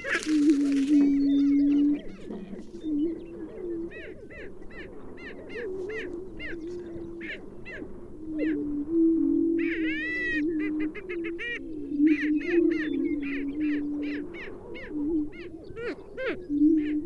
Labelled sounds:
Greater Prairie Chicken (Tympanuchus cupido)
- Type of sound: lekking